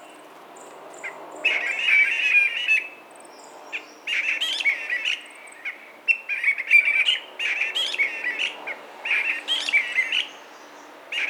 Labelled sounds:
Reunion Bulbul (Hypsipetes borbonicus)